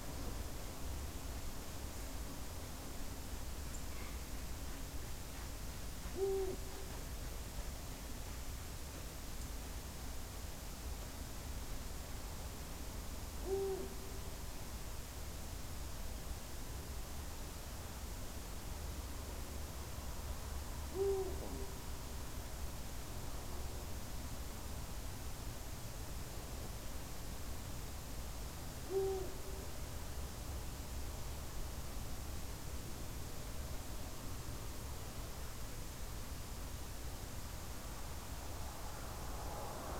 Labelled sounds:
Eurasian Eagle-Owl (Bubo bubo)
- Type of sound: song